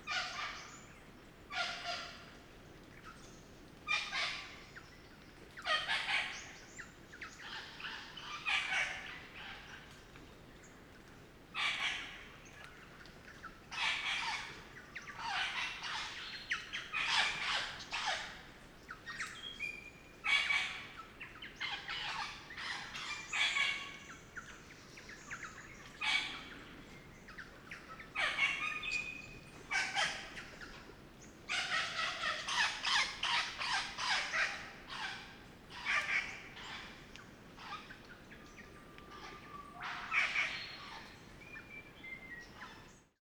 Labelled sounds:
Crimson Rosella (Platycercus elegans)